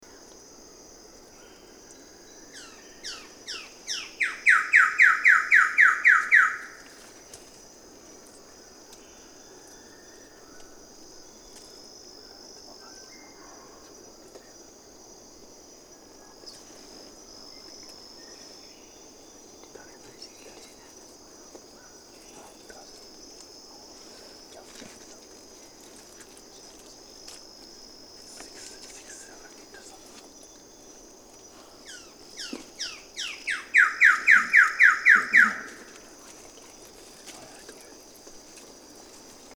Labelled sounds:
Wilson's Bird-of-paradise (Diphyllodes respublica)
- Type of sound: song
- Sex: male
- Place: Selat Sagawin, Batanta, Raja Ampat, West Papua, Indonesia
- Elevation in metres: 340
- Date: 2013-07-31 07:05
- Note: Same male as XC163283